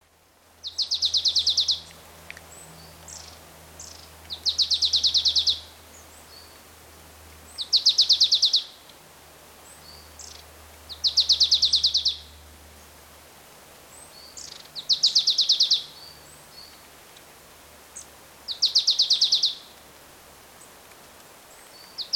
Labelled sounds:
Marsh Tit (Poecile palustris)
- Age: adult
- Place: Dobravica, Ig, Ljubljana, Slovenia
- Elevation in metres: 420
- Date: 2022-03-04 11:00